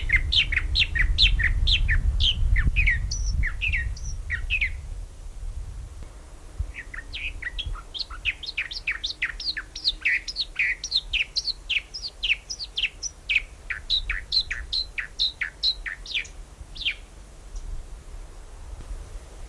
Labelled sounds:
Bahama Mockingbird (Mimus gundlachii)
- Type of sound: song